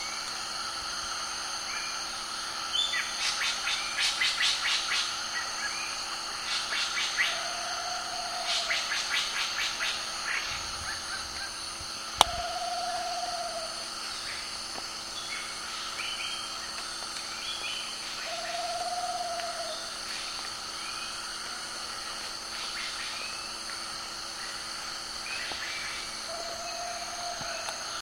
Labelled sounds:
Large Frogmouth (Batrachostomus auritus)
- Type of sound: song